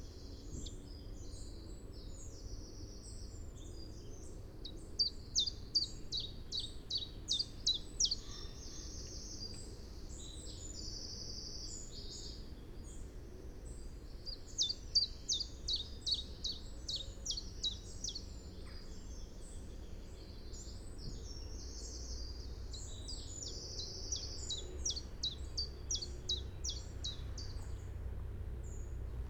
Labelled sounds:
Common Chiffchaff (Phylloscopus collybita)
- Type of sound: song